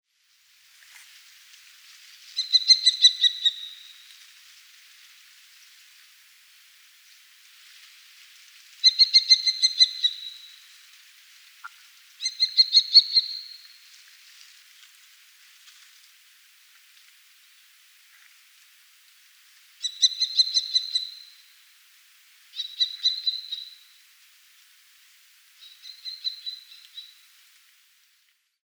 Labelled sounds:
Common Kestrel (Falco tinnunculus)
- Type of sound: call
- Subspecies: canariensis
- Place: Comarca Sur (near San Bartolomé de Tirajana), Las Palmas, Canarias, Spain
- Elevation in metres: 800
- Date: 2018-10-30 12:30